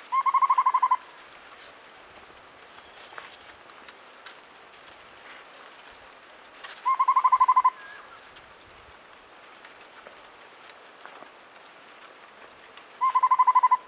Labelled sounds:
White-browed Scimitar Babbler (Pomatorhinus schisticeps)